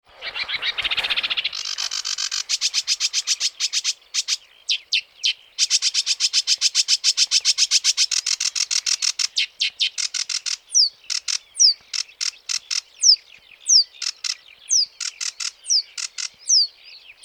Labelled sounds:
Sedge Warbler (Acrocephalus schoenobaenus)
- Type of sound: song
- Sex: male
- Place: Gmina Szreńsk (near Przychód), Mława County, Masovian Voivodeship, Poland
- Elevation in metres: 110
- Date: 2014-05-03 09:30
- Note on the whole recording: Habitat: swampy meadow, willow shrubs